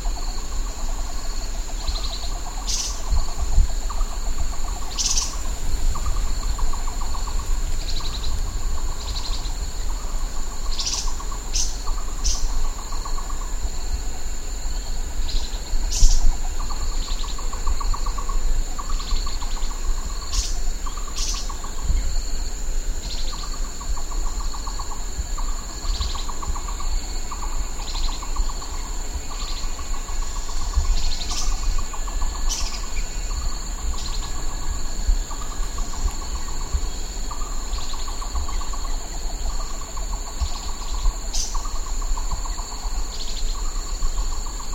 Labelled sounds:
Huet's Fulvetta (Alcippe hueti)
- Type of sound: call